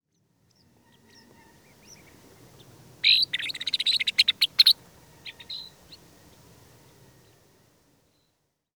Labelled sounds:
Broad-billed Sandpiper (Calidris falcinellus)
- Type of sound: call, flight call
- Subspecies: sibirica
- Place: Jiuduansha Wetland National Nature Reserve, Shanghai, China
- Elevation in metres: 0
- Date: 2023-09-07 17:49